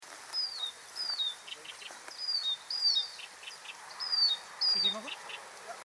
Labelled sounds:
Blyth's Reed Warbler (Acrocephalus dumetorum)
- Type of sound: song
- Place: Langs de Raephorst, near Voorschoten, Zuid-Holland, Netherlands
- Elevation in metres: 0
- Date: 2020-06-03 20:34